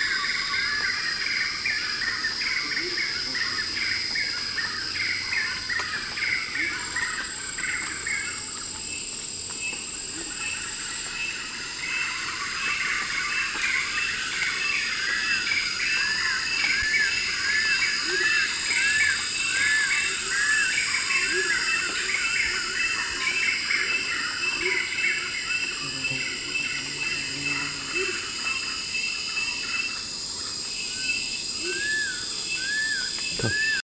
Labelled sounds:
White-fronted Nunbird (Monasa morphoeus)
- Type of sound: song